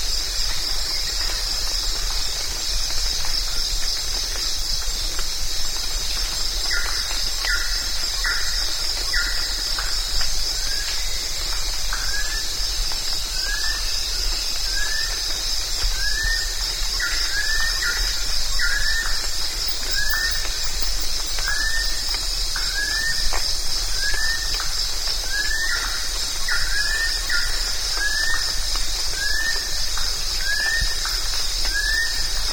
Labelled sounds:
Rufous-collared Kingfisher (Actenoides concretus)
- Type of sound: song